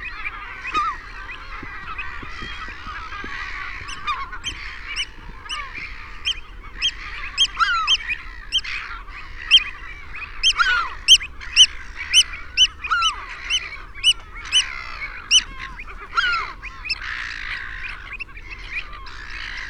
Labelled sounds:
Eurasian Oystercatcher (Haematopus ostralegus)